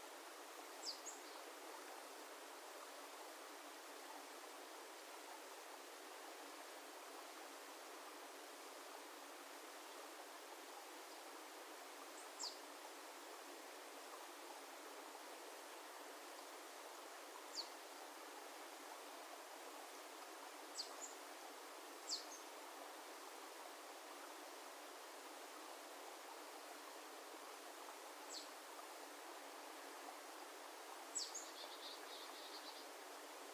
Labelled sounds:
Marsh Tit (Poecile palustris)
- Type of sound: call